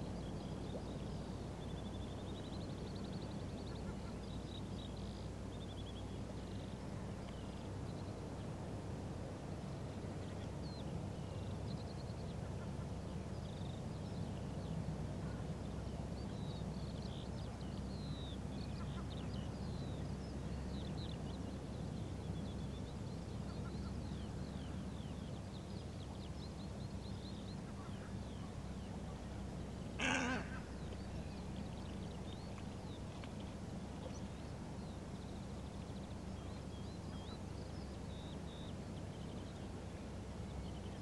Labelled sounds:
Little Egret (Egretta garzetta)
- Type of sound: call